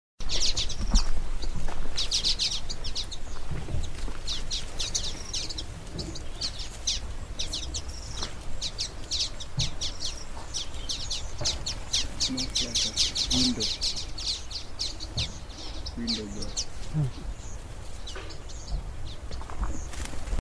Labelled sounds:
Common Waxbill (Estrilda astrild)
- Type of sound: call
- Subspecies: jagoensis
- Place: Io Grande Bridge, Caue, Sao Tome
- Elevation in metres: 20
- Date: 2013-04-30 13:00
- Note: Flock of about 8 individuals feeding among grass and Guadua bamboo along roadside